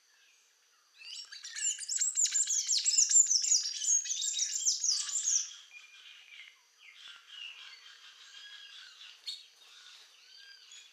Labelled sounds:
Palm Tanager (Thraupis palmarum)